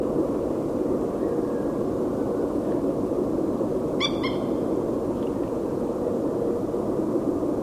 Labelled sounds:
Common Moorhen (Gallinula chloropus)
- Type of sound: call, nocturnal flight call
- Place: Driel, Overbetuwe, Gelderland, Netherlands
- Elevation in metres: 10
- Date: 2017-11-02 04:30